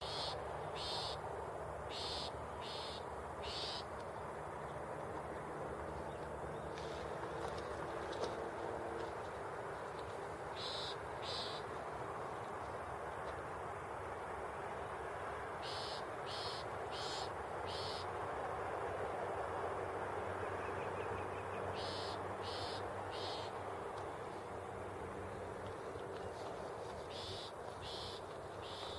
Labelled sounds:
Loggerhead Shrike (Lanius ludovicianus)
- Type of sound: call
- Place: Chihuahua, Chihuahua, Chihuahua, Mexico
- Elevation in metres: 1700
- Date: 2012-06-20 09:30